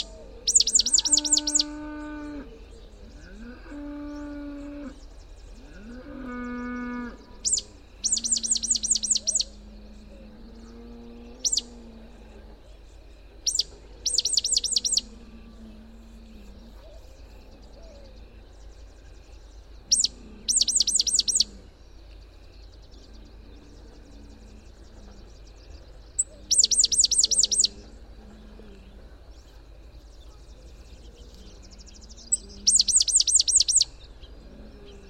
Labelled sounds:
Bridled Sparrow (Peucaea mystacalis)
- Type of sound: song